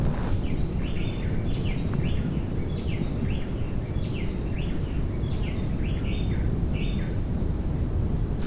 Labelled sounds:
Buff-breasted Wren (Cantorchilus leucotis)
- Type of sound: call
- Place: Between el Cabo San Juan and Arrecifes, Tayrona National Park, Santa Marta, Magdalena, Colombia
- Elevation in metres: 100
- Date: 2017-01-06 14:00
- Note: Another individual in this case a male perched in a low branch near ground foraging for insects on forest interior of tropical lowland rain forest. Recording distance was 10 meters